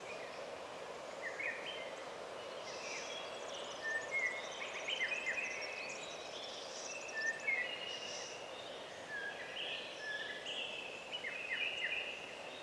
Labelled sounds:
Chorister Robin-Chat (Cossypha dichroa)
- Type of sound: imitation, song
- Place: Mariepskop, South Africa
- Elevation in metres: 900
- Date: 2020-09-24 06:30
- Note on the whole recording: The Chorister Robin-Chat mimics Re-chested Cuckoo on several occasions